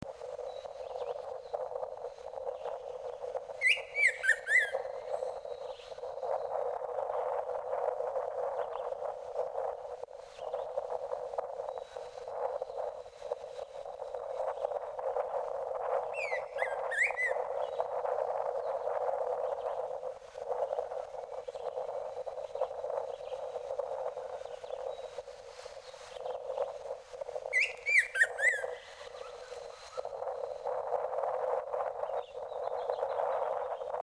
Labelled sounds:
Black-throated Grosbeak (Saltator fuliginosus)
- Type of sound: song
- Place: Microregion of Caraguatatuba, São Paulo, Brazil
- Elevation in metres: 650
- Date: 2011-12-28 09:00